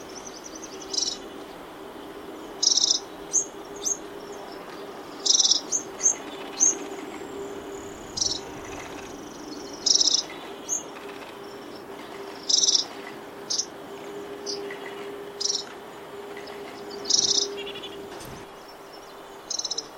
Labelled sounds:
Pink-rumped Rosefinch (Carpodacus waltoni)
- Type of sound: call
- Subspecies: eos
- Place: Mengbi Shan, Maerkang-Balangshan highway, Sichuan, China
- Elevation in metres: 4100
- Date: 2015-06-03 11:00